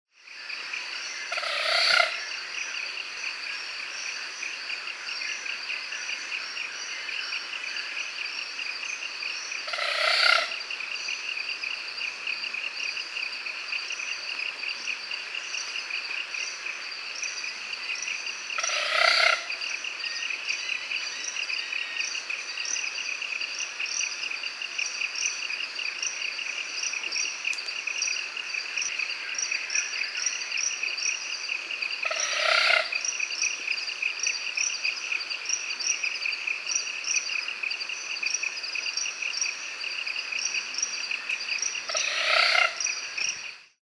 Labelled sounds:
African Broadbill (Smithornis capensis)